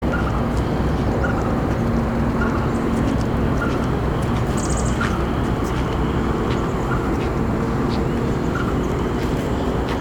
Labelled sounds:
Chestnut-vented Nuthatch (Sitta nagaensis)
- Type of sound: call
- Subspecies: grisiventris
- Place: Da Lat area, Lam Dong Province, Vietnam
- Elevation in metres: 1500
- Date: 2015-12-23 08:00